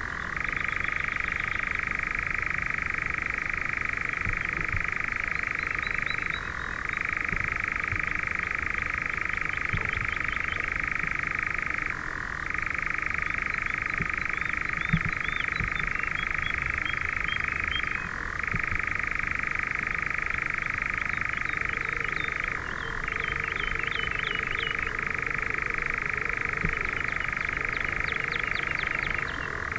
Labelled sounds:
European Nightjar (Caprimulgus europaeus)
- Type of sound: song